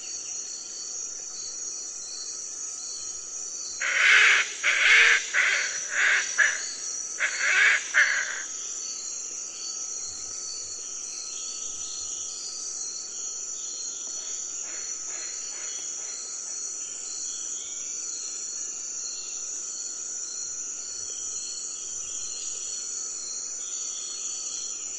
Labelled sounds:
Black Hornbill (Anthracoceros malayanus)
- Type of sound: call